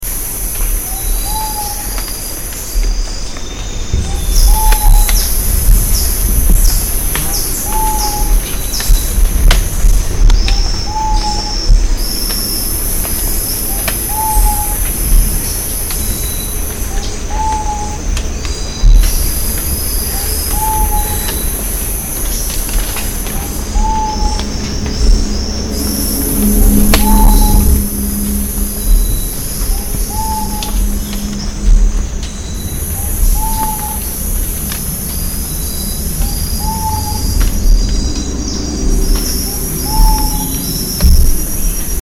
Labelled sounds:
Purple Quail-Dove (Geotrygon purpurata)
- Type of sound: song
- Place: 23 km W Lita, Esmeraldas, Ecuador
- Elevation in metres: 650
- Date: 2008-06-02 8:10
- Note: After playback. It changed from single to double note after playback